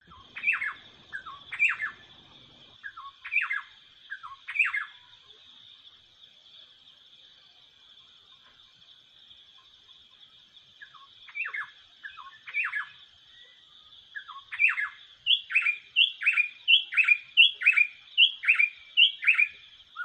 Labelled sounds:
Rüppell's Robin-Chat (Cossypha semirufa)
- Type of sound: imitation, song, mimicry/imitation
- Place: Mandegee farm, oloitoktok, Kenya
- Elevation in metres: 1500
- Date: 2020-10-08 18:36